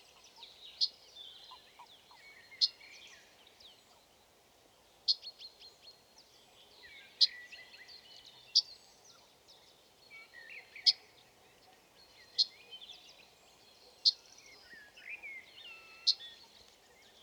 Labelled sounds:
Yellowhammer (Emberiza citrinella)
- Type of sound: call